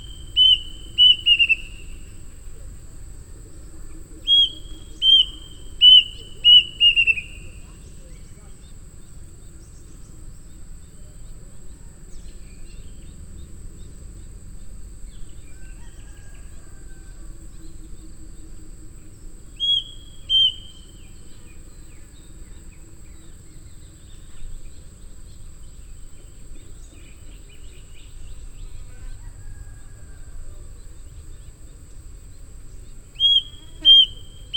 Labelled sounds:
Plaintive Cuckoo (Cacomantis merulinus)
- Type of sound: song